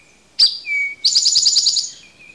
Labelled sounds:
Eastern Towhee (Pipilo erythrophthalmus)
- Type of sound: song
- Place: Sheep Pen Hill Road, Burlington County, New Jersey, United States
- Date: 1994-06-26